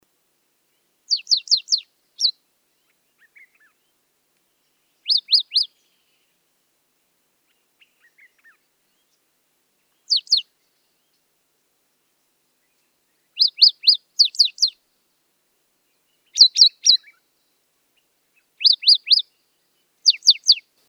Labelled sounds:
African Pied Wagtail (Motacilla aguimp)
- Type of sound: song
- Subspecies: vidua
- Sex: male
- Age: adult
- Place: Mufumbwe, Northwestern Province, Zambia
- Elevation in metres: 1100
- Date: 1963-08-12 07:00